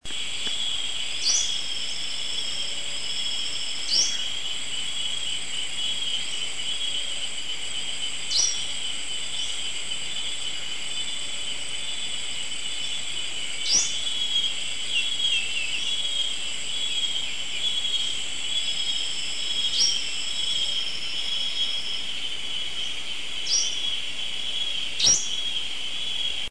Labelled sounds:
White-winged Shrike-Tanager (Lanio versicolor)
- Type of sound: call
- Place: Tucuruí dam, left margin of the lake, state of Pará, Brazil
- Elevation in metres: 50
- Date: 2005-12-12 17:00
- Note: in a mixed flock